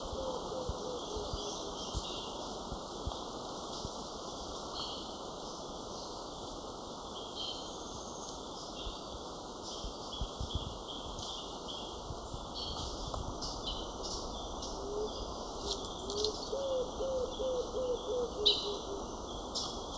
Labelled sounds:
Eastern Bronze-naped Pigeon (Columba delegorguei)
- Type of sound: call
- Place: Vikongwa camp and general area, Ndundulu, Udzungwa Mts, Tanzania
- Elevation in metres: 1400
- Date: 2018-11-04 12:37
- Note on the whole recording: Volume increase applied using Audacity. Also, applied a 'stop-band-filter'